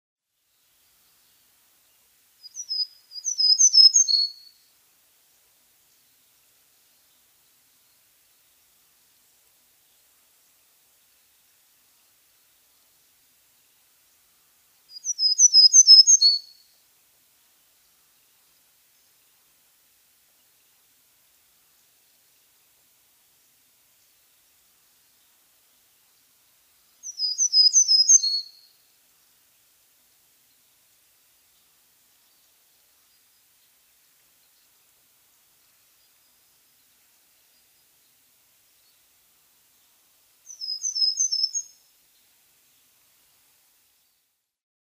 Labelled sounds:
Hermit Warbler (Setophaga occidentalis)
- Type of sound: song
- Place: Chapman Saddle Rd, Sierra County, California, United States
- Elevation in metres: 1700
- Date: 2022-05-24 07:17